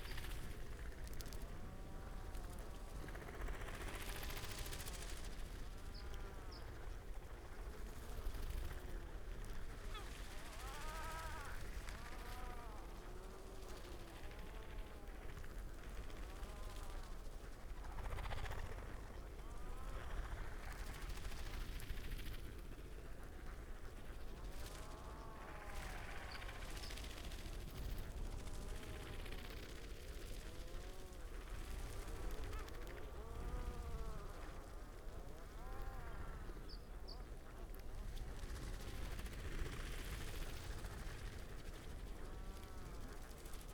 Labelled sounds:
Atlantic Puffin (Fratercula arctica)
- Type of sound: call